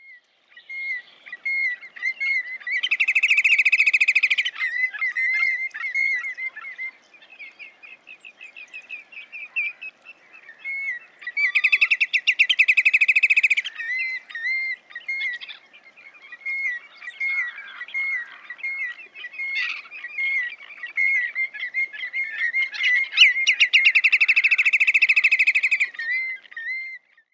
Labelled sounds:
Marsh Sandpiper (Tringa stagnatilis)
- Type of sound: call, song
- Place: Lillskärsudden, Västerbottens län, Sweden
- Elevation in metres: 0
- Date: 2022-05-09 08:30